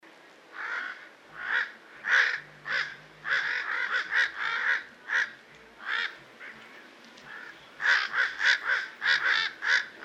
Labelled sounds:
Chihuahuan Raven (Corvus cryptoleucus)
- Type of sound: call
- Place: Laguna Fierro, Nuevo Casas Grandes, Chihuahua, Mexico
- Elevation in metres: 1400
- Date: 2013-08-09 13:24